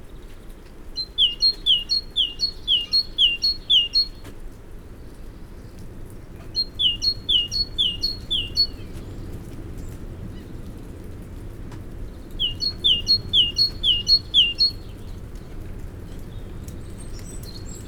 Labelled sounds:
Great Tit (Parus major)
- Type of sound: song